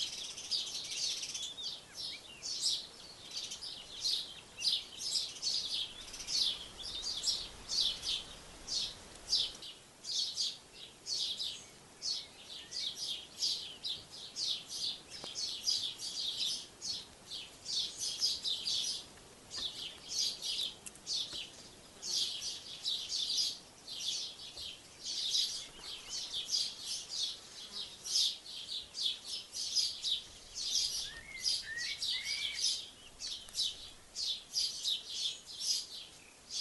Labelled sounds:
House Sparrow (Passer domesticus)